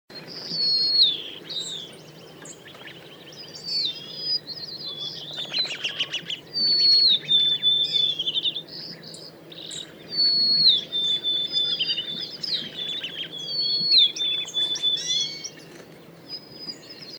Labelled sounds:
Golden-crowned Sparrow (Zonotrichia atricapilla)
- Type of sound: song
- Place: near Angels Camp, Calaveras County, California, United States
- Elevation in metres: 500
- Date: 2018-04-20 08:56